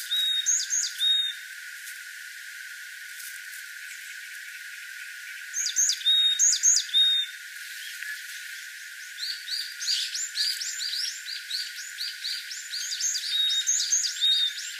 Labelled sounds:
Varied Tit (Sittiparus varius)
- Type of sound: song